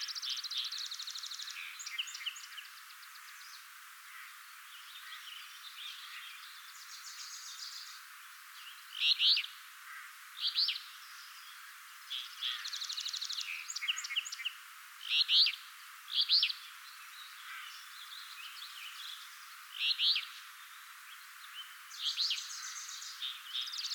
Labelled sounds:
Alder Flycatcher (Empidonax alnorum)
- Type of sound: song